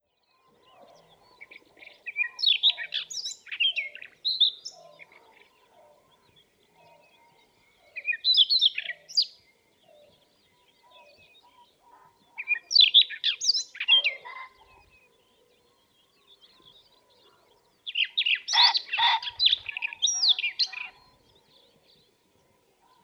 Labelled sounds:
Siberian Rubythroat (Calliope calliope)
- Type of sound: song
- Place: Muraviovka Park, Russian Federation
- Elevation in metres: 120
- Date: 2016-05-13 04:45